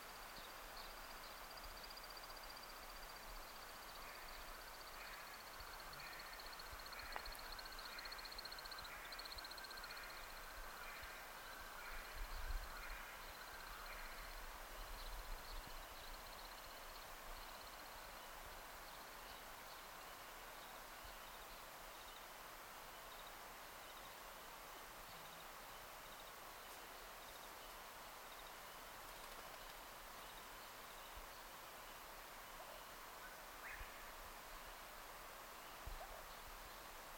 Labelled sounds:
American Woodcock (Scolopax minor)